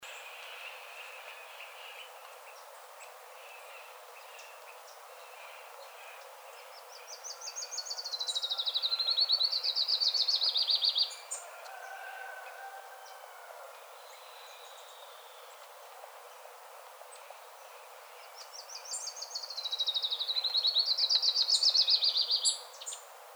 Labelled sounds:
Pale-legged Warbler (Myiothlypis signata)
- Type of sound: song
- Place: Above Pariahuanca, Junin dept., Peru
- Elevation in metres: 2100
- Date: 2008-06-15 06:45